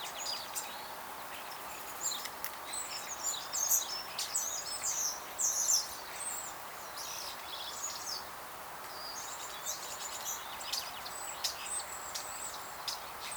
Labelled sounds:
Common Starling (Sturnus vulgaris)